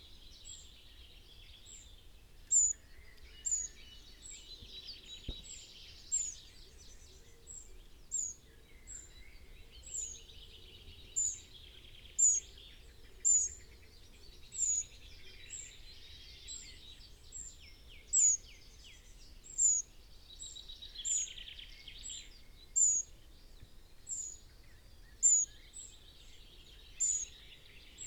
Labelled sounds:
Eurasian Wren (Troglodytes troglodytes)
- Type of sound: call